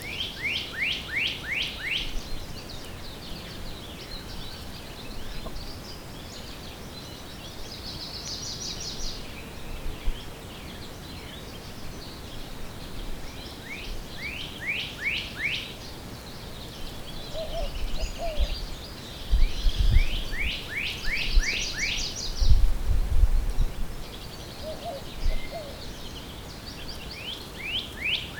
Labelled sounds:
Northern Cardinal (Cardinalis cardinalis)
- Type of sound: call, song
- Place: Rattlesnake Springs, New Mexico, United States
- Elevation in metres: 1100
- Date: 2015-05-06